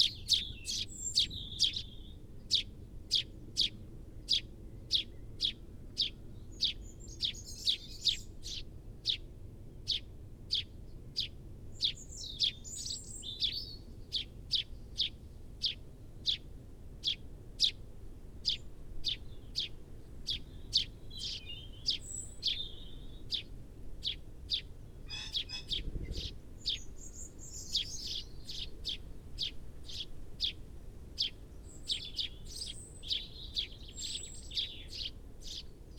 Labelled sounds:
Eurasian Tree Sparrow (Passer montanus)
- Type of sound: call